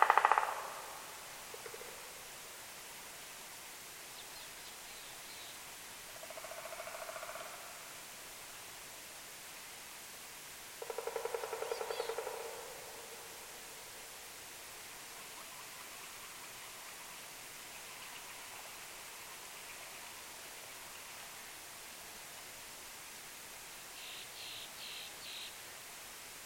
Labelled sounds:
Eurasian Three-toed Woodpecker (Picoides tridactylus)
- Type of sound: song